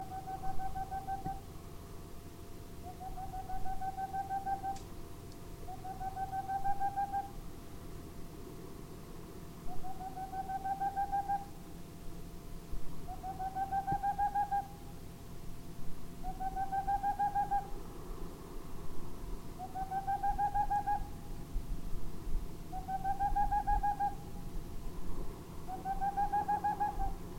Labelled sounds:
Boreal Owl (Aegolius funereus)
- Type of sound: song
- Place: Straumsbukta, Norway
- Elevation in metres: 15
- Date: 2009-02-21 23:00
- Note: Zoom H4 and parabolic mic